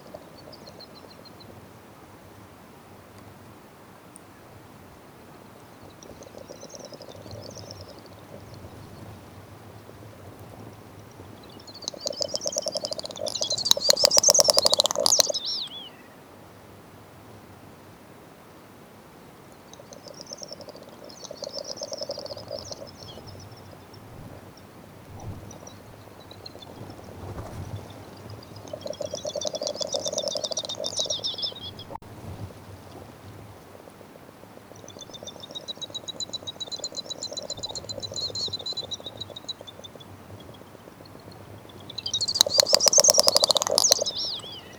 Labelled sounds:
Great Snipe (Gallinago media)
- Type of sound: song